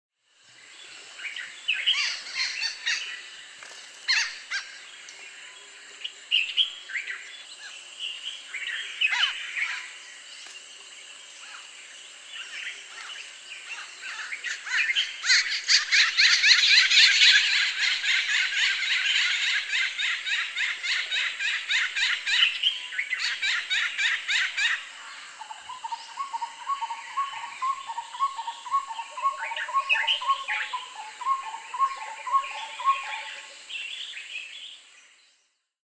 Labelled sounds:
Hartlaub's Babbler (Turdoides hartlaubii)